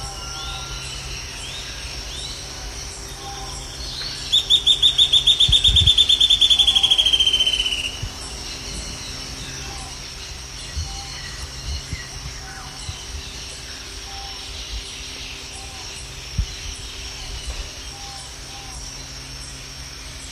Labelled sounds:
Inambari Woodcreeper (Lepidocolaptes fatimalimae)
- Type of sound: song